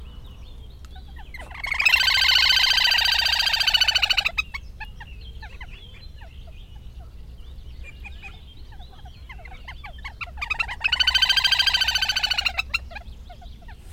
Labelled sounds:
Little Grebe (Tachybaptus ruficollis)
- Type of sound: call, courtship call
- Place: Jakubovské rybníky, Slovakia
- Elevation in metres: 146
- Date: 2012-05-12 6:36